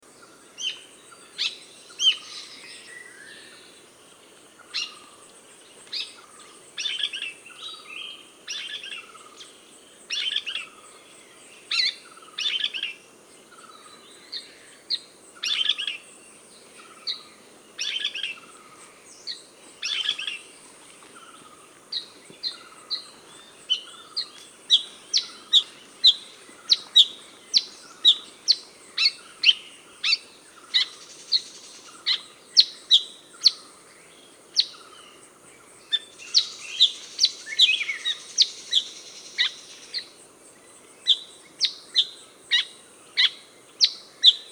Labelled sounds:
Black Bulbul (Hypsipetes leucocephalus)
- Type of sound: song
- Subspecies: concolor
- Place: Deo Nui San, Vietnam
- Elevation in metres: 1000
- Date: 2013-01-04 06:57